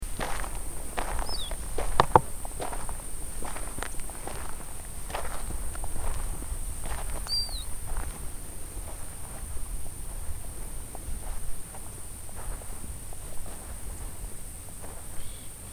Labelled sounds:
Ibera Seedeater (Sporophila digiacomoi)
- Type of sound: call
- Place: Estancia La Clarita, Ruta 40 entre 41 y 42, Galarza, Corrientes, Argentina
- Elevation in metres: 80
- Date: 2011-11-29 12:00